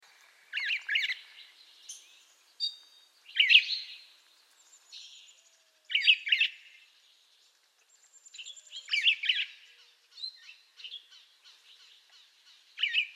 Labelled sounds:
Crissal Thrasher (Toxostoma crissale)
- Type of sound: call
- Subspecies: crissale
- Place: Guadalupe Canyon, Peloncillo Mountains, Cochise County, Arizona, United States
- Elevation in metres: 1200
- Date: 2020-08-06 05:44